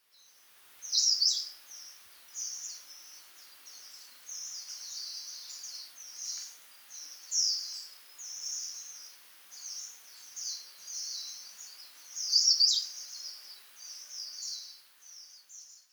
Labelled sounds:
Davison's Leaf Warbler (Phylloscopus intensior)
- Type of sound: call
- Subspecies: muleyitensis
- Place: Forest between Na Pe and Na Sao, Khamkeuth, Bolikhamsai, Laos
- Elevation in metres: 1200
- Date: 2024-01-27 11:00